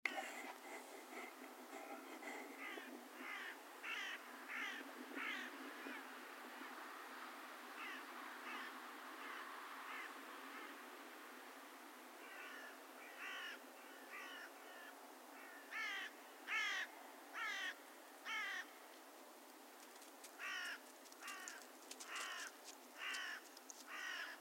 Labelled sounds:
Carrion Crow (Corvus corone)
- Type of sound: call
- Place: Meadow Nannhofen, Oberbayern, Bayern, Germany
- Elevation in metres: 550
- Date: 2017-02-02 17:30
- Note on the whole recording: Flock of birds circling around looking for a place to roost. Editing: High-pass filter, cutoff frequency 1kHz, some amplification. Equipment: Olympus WS-822 digital recorder with Audio-technica ATR 6550 shotgun